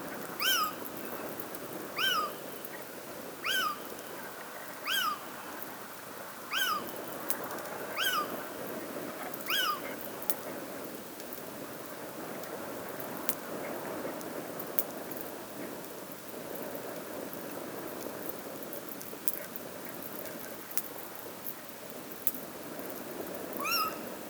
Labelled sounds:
Little Owl (Athene noctua)